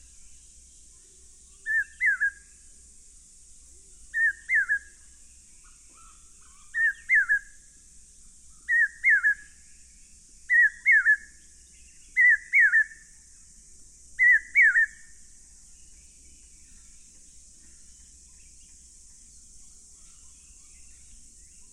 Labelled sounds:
Common Hawk-Cuckoo (Hierococcyx varius)
- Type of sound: call